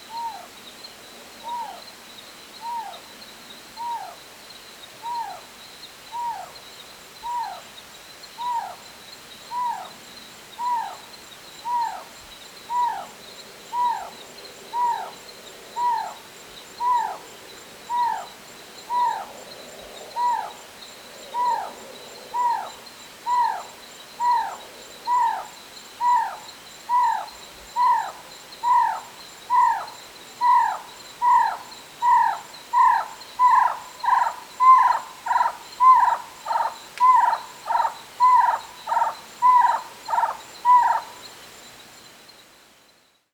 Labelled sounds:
African Barred Owlet (Glaucidium capense)
- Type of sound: song